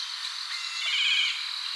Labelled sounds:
Green-headed Oriole (Oriolus chlorocephalus)
- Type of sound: call
- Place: Vikongwa camp and general area, Ndundulu, Udzungwa Mts, Tanzania
- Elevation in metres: 1385
- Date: 2018-11-02 08:14